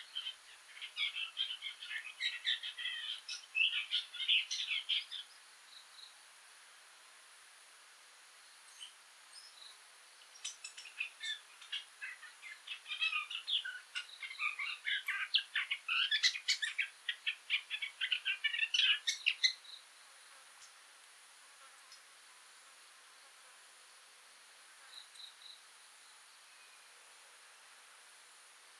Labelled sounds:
Thick-billed Warbler (Arundinax aedon)
- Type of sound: song